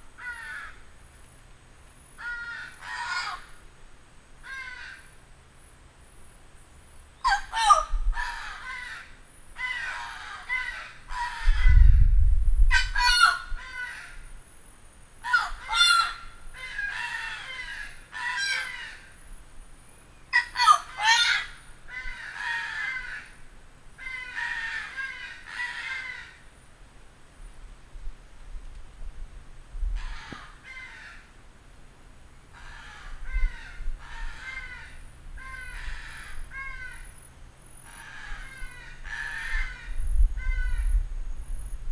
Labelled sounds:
Red-throated Caracara (Ibycter americanus)
- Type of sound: song